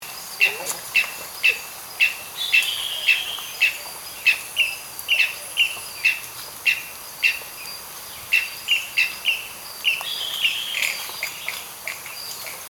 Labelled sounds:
Broad-billed Tody (Todus subulatus)
- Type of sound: call
- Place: Paraiso Caño Hondo, Hato Mayor, Dominican Republic
- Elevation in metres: 20
- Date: 2023-01-25 09:00
- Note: About 10m away on edge of forest